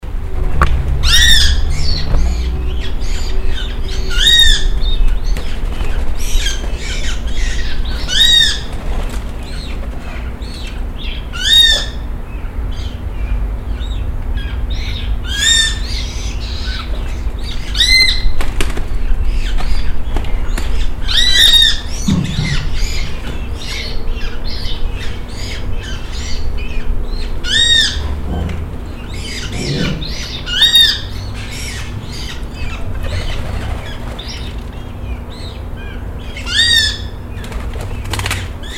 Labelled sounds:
Great Kiskadee (Pitangus sulphuratus)
- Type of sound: call
- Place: Interlagos, São Paulo, Brazil
- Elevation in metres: 800
- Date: 2010-10-03 09:00